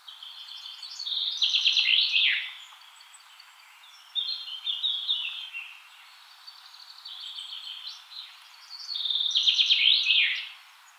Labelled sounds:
Common Chaffinch (Fringilla coelebs)
- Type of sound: song